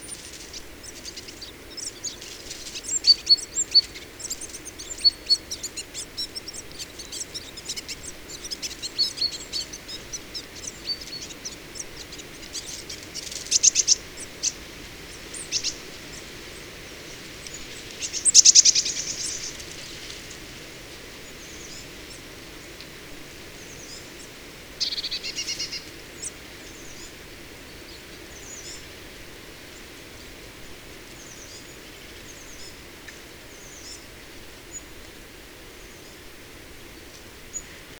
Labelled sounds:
Eurasian Blue Tit (Cyanistes caeruleus)
- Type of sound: fightin